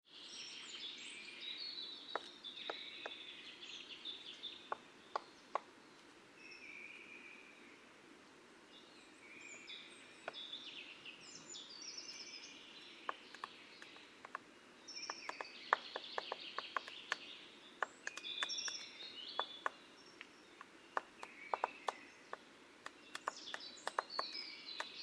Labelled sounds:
Lesser Spotted Woodpecker (Dryobates minor)
- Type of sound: knockings
- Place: Tivedens National Park, Västergötland, Sweden
- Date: 2009-04-18